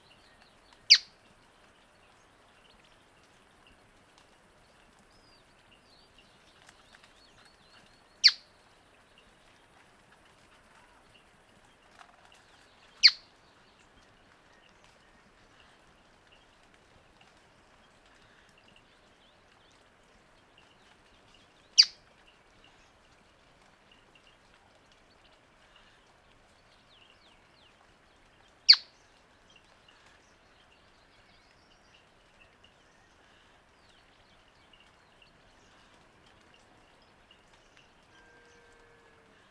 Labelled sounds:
Ash-colored Tapaculo (Myornis senilis)
- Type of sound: call